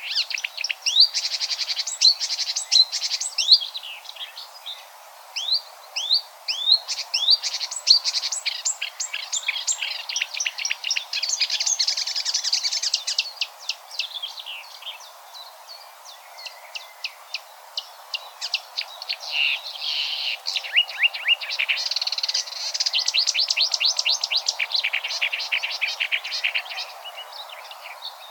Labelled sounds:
Marsh Warbler (Acrocephalus palustris)
- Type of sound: song